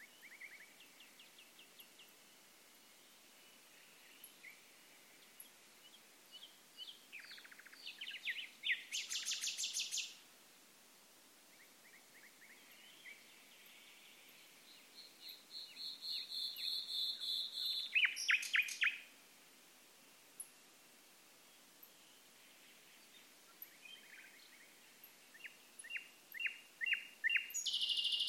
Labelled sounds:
Common Nightingale (Luscinia megarhynchos)
- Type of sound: song